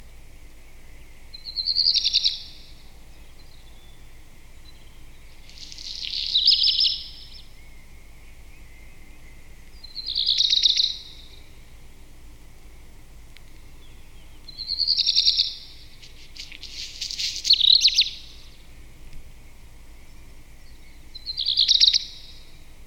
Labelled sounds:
Black Redstart (Phoenicurus ochruros)
- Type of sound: song
- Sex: male
- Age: adult
- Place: Arrondissement d'Orléans (near Chécy), Loiret, Centre-Val de Loire, France
- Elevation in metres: 110
- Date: 2023-04-17 06:00